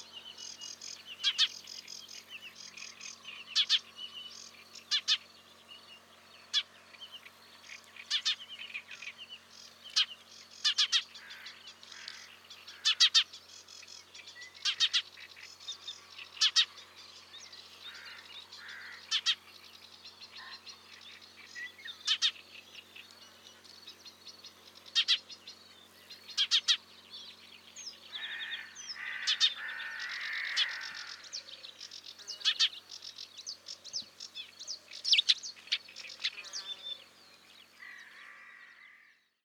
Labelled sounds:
Eurasian Tree Sparrow (Passer montanus)
- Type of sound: call